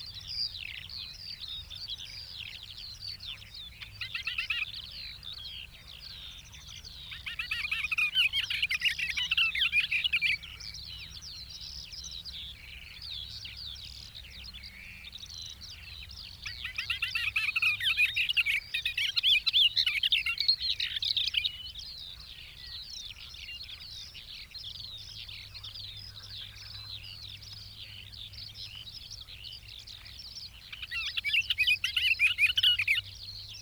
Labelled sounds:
Booted Warbler (Iduna caligata)
- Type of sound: song